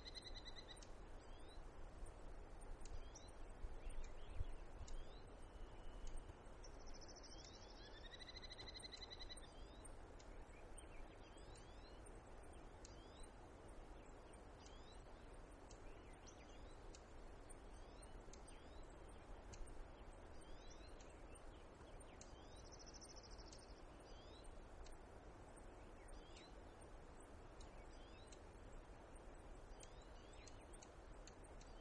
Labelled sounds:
Merlin (Falco columbarius)
- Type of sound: call